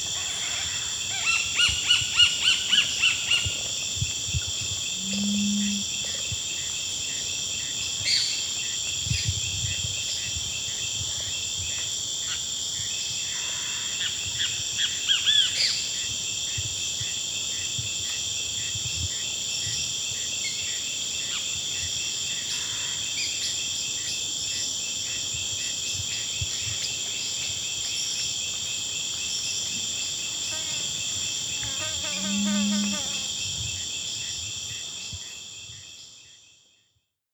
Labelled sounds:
Amazonian Umbrellabird (Cephalopterus ornatus)
- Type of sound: song